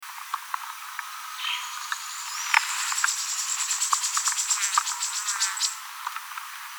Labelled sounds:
Purple Grenadier (Granatina ianthinogaster)
- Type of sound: call
- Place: Nykaweri Forest, Narok County, Kenya
- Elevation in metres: 1800
- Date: 2017-03-24 12:30